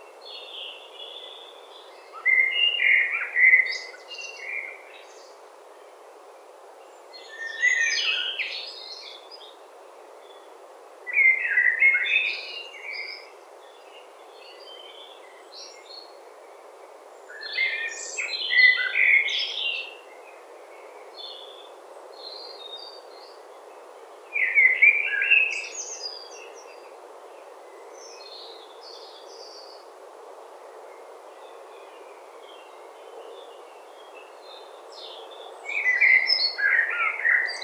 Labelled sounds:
Common Blackbird (Turdus merula)
- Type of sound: song